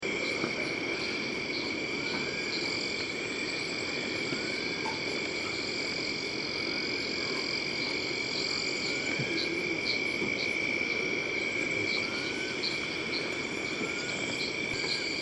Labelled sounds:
Greater Sooty Owl (Tyto tenebricosa)
- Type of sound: song
- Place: Arfak Mountains, Vogelkop, Papua, Indonesia
- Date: 2009-07-30
- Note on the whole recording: Verry bad document recording